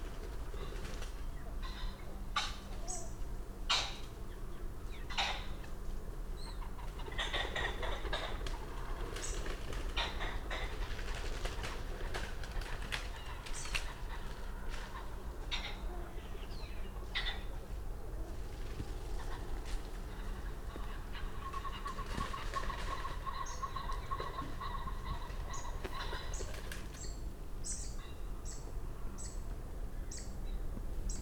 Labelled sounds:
Common Pheasant (Phasianus colchicus)